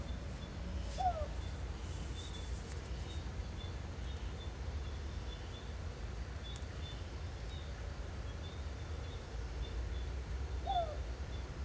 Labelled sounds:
Collared Scops Owl (Otus lettia)
- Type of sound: call
- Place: Datong Village, Meilan District, Haikou, Hainan, China
- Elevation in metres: 10
- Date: 2023-02-28 18:30